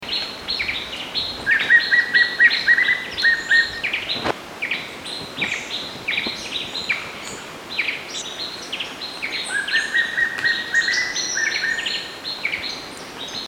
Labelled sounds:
Wing-barred Piprites (Piprites chloris)
- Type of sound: song
- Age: adult
- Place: Uiramutã, State of Roraima, Brazil
- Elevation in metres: 1600
- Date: 2019-12-16 07:00